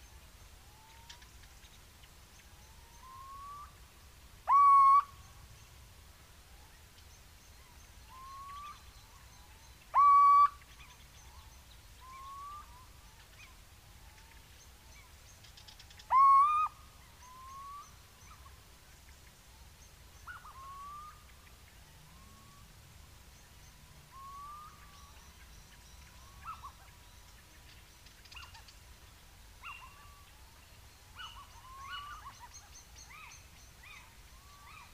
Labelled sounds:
Little Owl (Athene noctua)